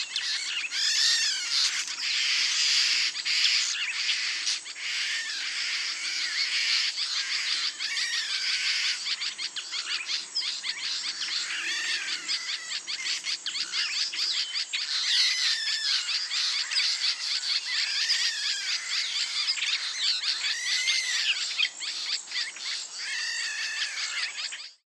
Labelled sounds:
Miombo Blue-eared Starling (Lamprotornis elisabeth)
- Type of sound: call